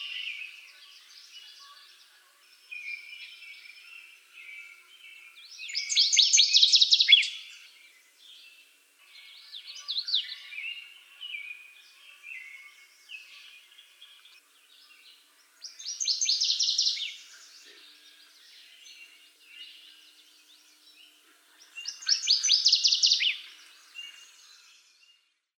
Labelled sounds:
Northern Waterthrush (Parkesia noveboracensis)
- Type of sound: song